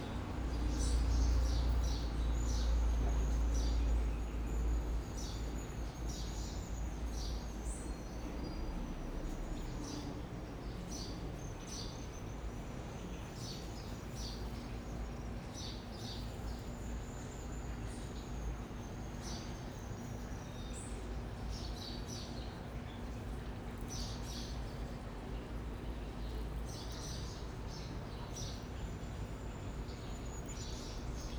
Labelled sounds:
Antillean Palm Swift (Tachornis phoenicobia)
- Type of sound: call
- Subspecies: phoenicobia
- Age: adult
- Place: Playa Dorada, Puerto Plata, Dominican Republic
- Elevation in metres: 0
- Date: 2022-04-29 08:42